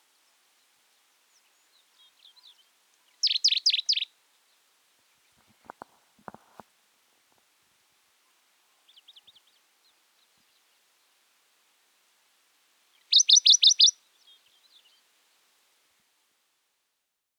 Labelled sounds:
Dusky Warbler (Phylloscopus fuscatus)
- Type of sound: song